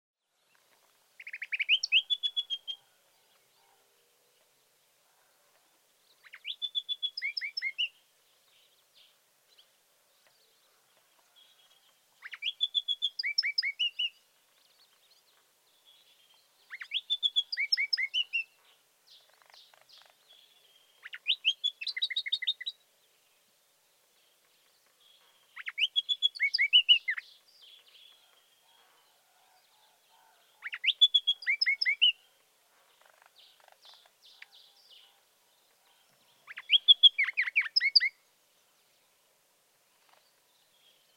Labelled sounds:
Layard's Warbler (Curruca layardi)
- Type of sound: song
- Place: Akkerendam NR, Calvinia, Northern Cape, South Africa
- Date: 2017-09-22 09:00